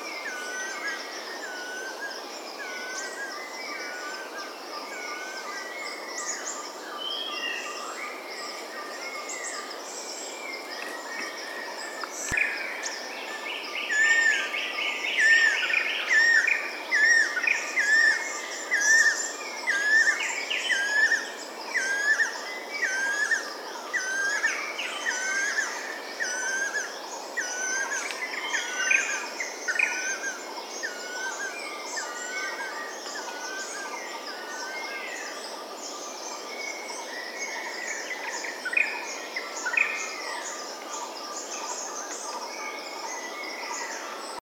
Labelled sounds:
Banded Kingfisher (Lacedo pulchella)
- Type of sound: song